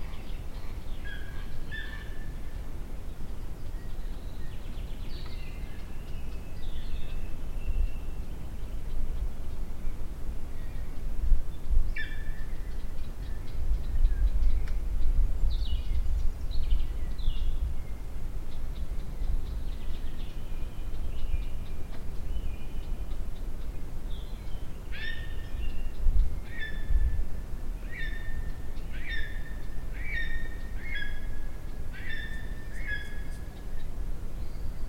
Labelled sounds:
Lesser Spotted Eagle (Clanga pomarina)
- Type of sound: call